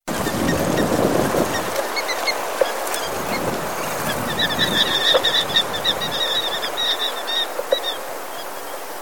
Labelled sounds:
Grey-banded Mannikin (Lonchura vana)
- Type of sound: call
- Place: Road to Anggi Lakes, Indonesia
- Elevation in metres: 1874
- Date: 2019-08-11 15:10